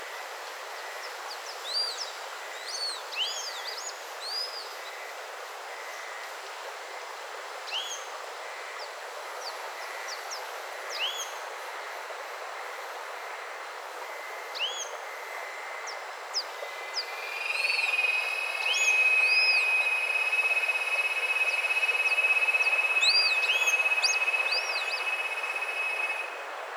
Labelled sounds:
Double-toothed Kite (Harpagus bidentatus)
- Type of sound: flight call
- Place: Tumupasa, Iturralde, Departamento de La Paz, Bolivia
- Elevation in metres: 500
- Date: 2017-11-08 09:30